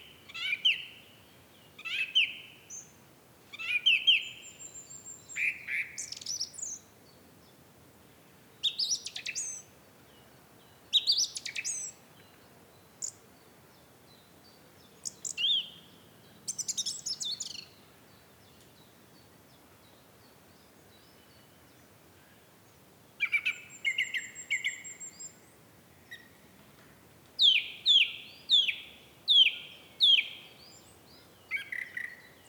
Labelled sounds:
Song Thrush (Turdus philomelos)
- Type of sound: song